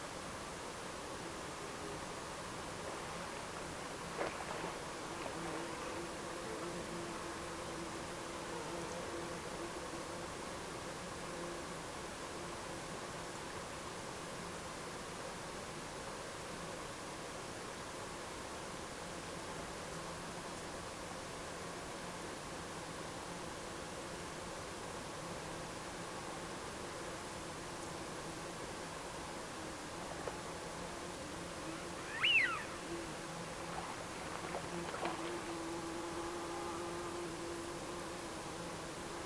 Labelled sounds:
Eurasian Wigeon (Mareca penelope)